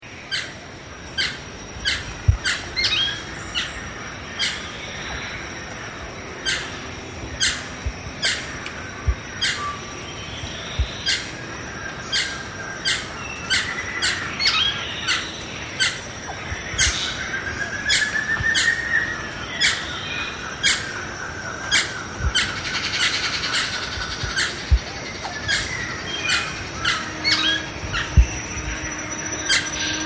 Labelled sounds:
McConnell's Flycatcher (Mionectes macconnelli)
- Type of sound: song
- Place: Serranías Beu & Chepete, Pilón Lajas Biosphere R., La Paz, Bolivia
- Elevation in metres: 750
- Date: 1998-09-24 6:41
- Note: After playback. At 850 m. LNS #101692